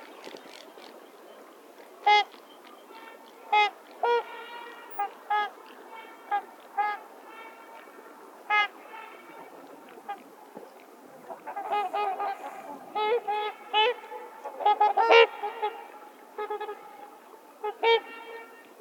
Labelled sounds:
Trumpeter Swan (Cygnus buccinator)